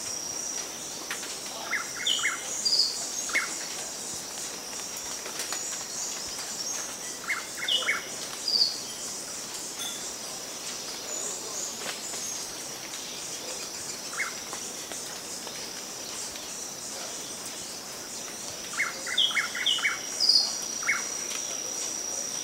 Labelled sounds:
Buff-breasted Wren (Cantorchilus leucotis)
- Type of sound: call